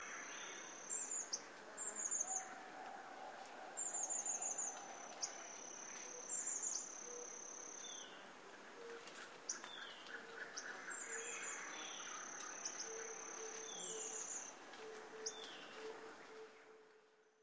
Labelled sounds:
Chestnut-capped Flycatcher (Erythrocercus mccallii)
- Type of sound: call
- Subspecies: nigeriae
- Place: Forêt classée du Mont Tonkoui, Man, Montagnes District, Ivory Coast
- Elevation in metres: 1100
- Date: 2022-01-26 16:00
- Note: Small foraging flock